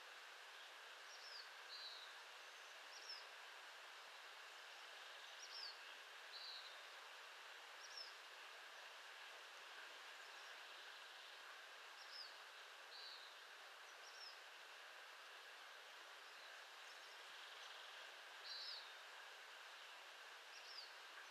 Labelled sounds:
Eared Quetzal (Euptilotis neoxenus)